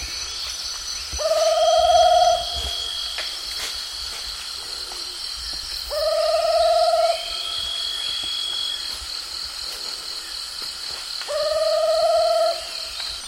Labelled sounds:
Large Frogmouth (Batrachostomus auritus)
- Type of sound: song
- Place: Taman Negara, Sungai Relau, Merapoh, Pahang, Malaysia
- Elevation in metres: 180
- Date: 2014-08-02 05:30